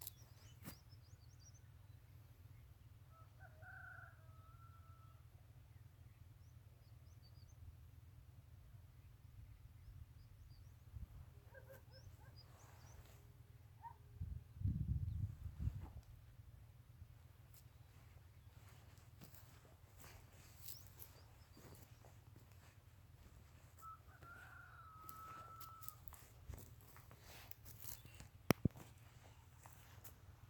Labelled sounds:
Horned Lark (Eremophila alpestris)